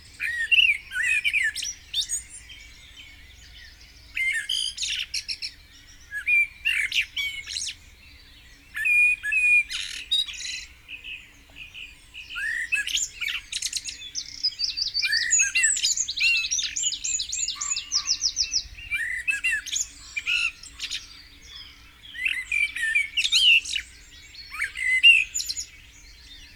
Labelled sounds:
Common Blackbird (Turdus merula)
- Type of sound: song